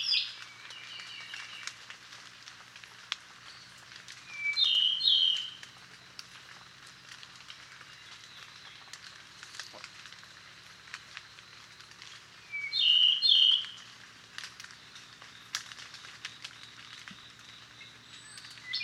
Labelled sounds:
Ryukyu Robin (Larvivora komadori)
- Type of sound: song